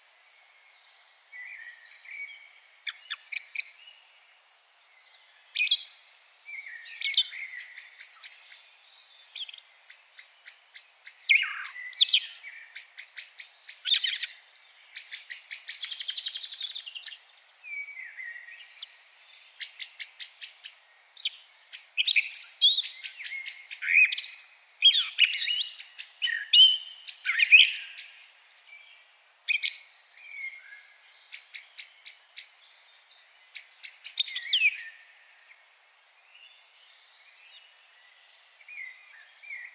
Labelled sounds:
Song Thrush (Turdus philomelos)